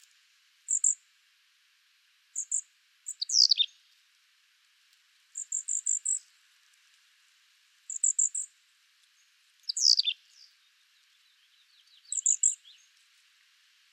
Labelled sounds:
Mexican Chickadee (Poecile sclateri)